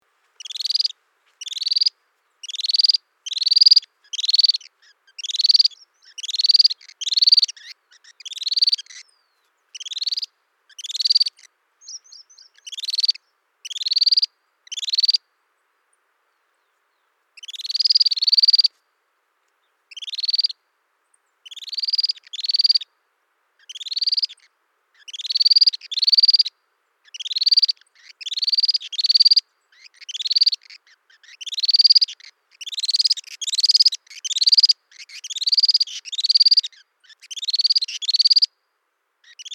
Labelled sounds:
Eye-ringed Thistletail (Asthenes palpebralis)
- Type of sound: song
- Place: Maraynioc, Satipo Road, Junin, Peru
- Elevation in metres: 3700
- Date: 2009-11-26 15:30